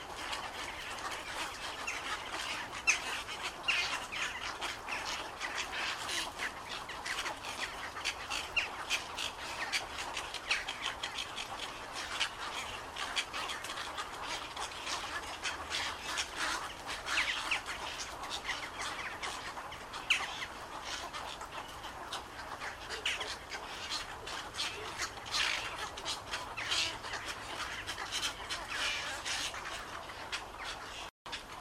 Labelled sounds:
Western Cattle Egret (Bubulcus ibis)
- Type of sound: call